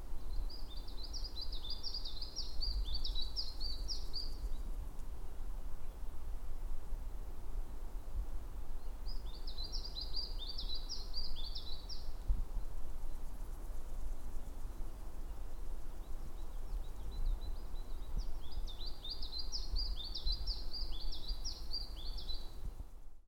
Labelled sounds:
Common Chiffchaff (Phylloscopus collybita)
- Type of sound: song